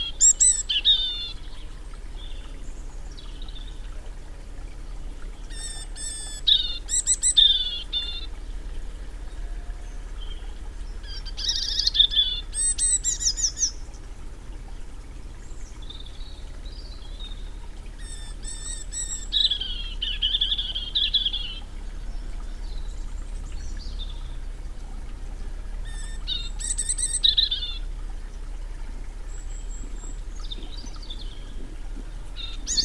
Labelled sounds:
European Robin (Erithacus rubecula)
- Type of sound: song